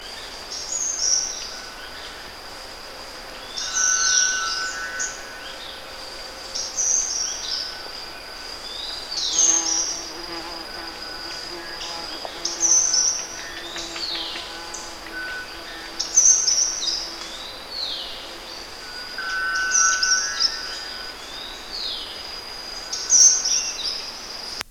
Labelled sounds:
White-winged Tanager (Piranga leucoptera)
- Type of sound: song
- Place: Upper escalera, Bolivar 1000 -, Venezuela
- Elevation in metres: 1400
- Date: 2002-08-01 09:30